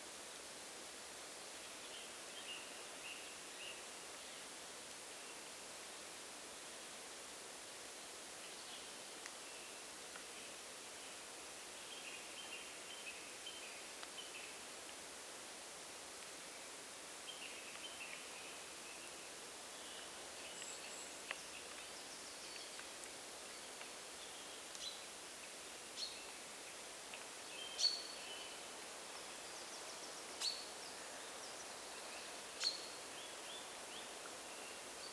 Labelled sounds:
Northern Goshawk (Accipiter gentilis)
- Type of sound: song